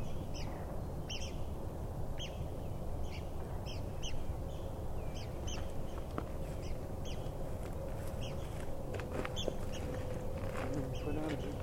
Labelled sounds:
Red-cockaded Woodpecker (Leuconotopicus borealis)
- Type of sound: call